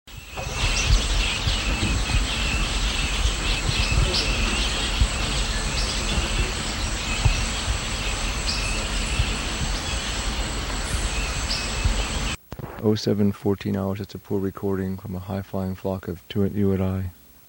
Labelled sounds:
Scarlet-shouldered Parrotlet (Touit huetii)
- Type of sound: call
- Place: Heath River Wildlife Center, Rio Heath, La Paz, Bolivia
- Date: 2005-05-21 7:14
- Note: high flying flock